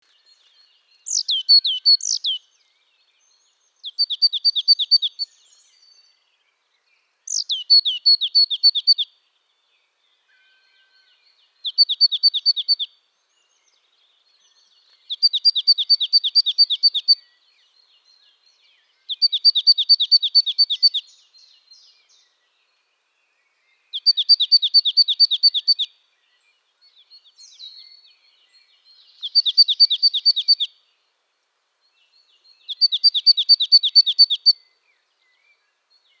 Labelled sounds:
Marsh Tit (Poecile palustris)
- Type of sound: song
- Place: La Piarre, Hautes-Alpes, Provence-Alpes-Côte d'Azur, France
- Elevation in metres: 1200
- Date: 2013-04-18 09:00